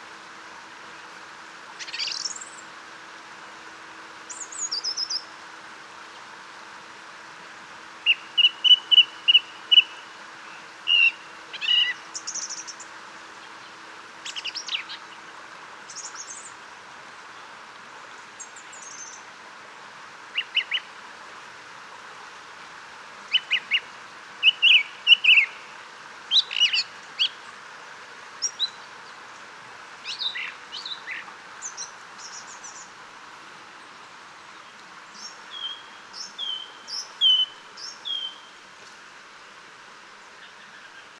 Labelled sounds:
Song Thrush (Turdus philomelos)
- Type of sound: song